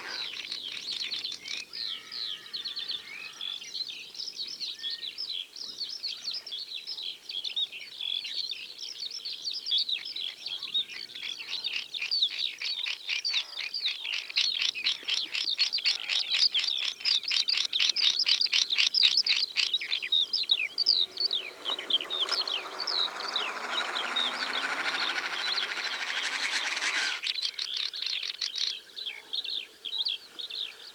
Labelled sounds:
Swinhoe's Snipe (Gallinago megala)
- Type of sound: song